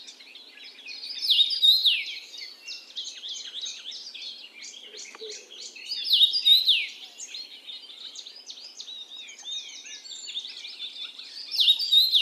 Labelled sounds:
Common Rosefinch (Carpodacus erythrinus)
- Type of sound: song